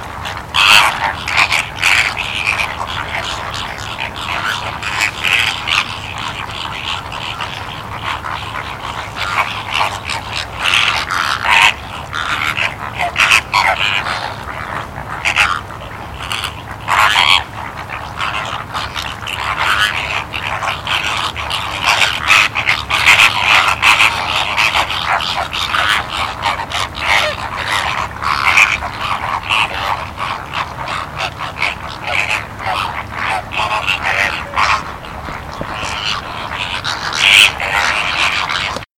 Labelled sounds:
Greater Flamingo (Phoenicopterus roseus)
- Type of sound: call